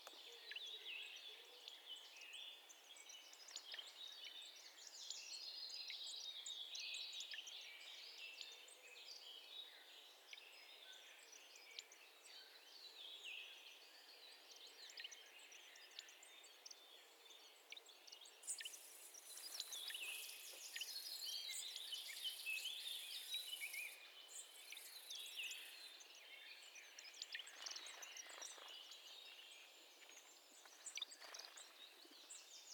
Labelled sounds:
Dunnock (Prunella modularis)
- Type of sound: call
- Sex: female, male
- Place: Säterdalen, Sweden
- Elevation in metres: 150
- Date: 2014-05-29 06:13
- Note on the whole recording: Male and female hunting each other around in the dense vegetation in the valley. One of them lifted its wings and pranced at each stop. All the time this faint twittering. Before the recording started, short and rushed song was heard. Sunny weather but cold. The recording has been high pass filtered